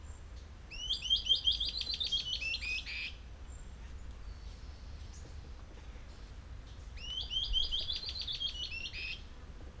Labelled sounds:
Bicolored Antbird (Gymnopithys bicolor)
- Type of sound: song
- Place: Pipeline Road, Soberania National Park, Panama
- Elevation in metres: 70
- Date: 2017-03-09 08:44
- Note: These 2 songs were taken from about 2 minutes of recording while at an army-ant swarm